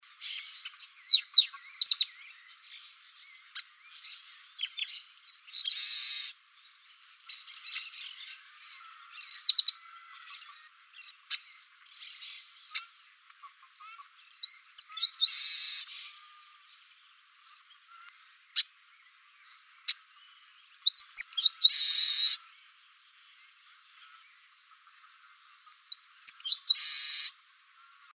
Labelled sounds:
Chestnut-capped Blackbird (Chrysomus ruficapillus)
- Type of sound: call, song
- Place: Inhotim, Brumadinho, Minas Gerais State, Brazil
- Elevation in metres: 745
- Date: 2006-08-25